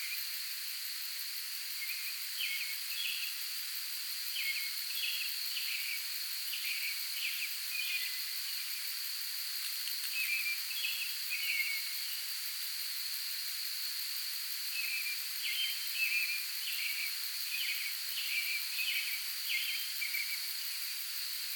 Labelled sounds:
American Robin (Turdus migratorius)
- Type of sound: song
- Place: Hendrix Habitat - Fairview, Williamson County, Tennessee, United States
- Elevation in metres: 260
- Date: 2020-05-26 04:30
- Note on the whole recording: Recorded using AudioMoth 1.1.0